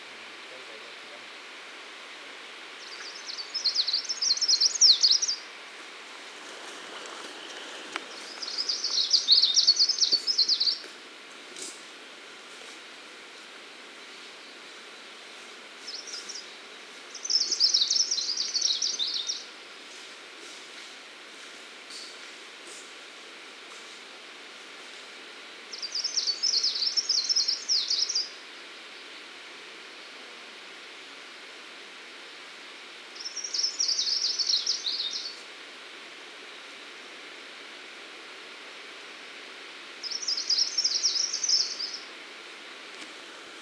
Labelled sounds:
Two-barred Warbler (Phylloscopus plumbeitarsus)
- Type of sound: song
- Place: Bol'shaya Rechka, Irkutsky District, Irkutskaya oblast', Russian Federation
- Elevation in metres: 460
- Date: 2019-06-18 11:00